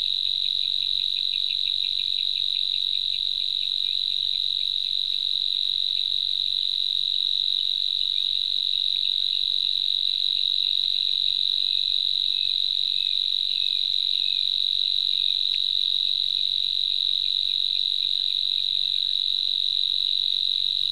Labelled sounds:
Savi's Warbler (Locustella luscinioides)
- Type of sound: song